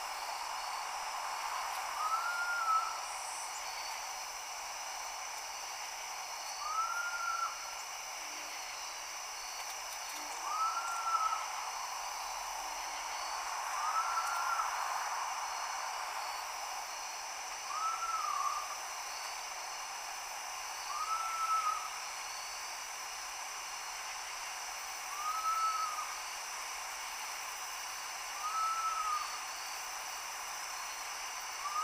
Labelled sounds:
Eastern Screech Owl (Megascops asio)
- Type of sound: call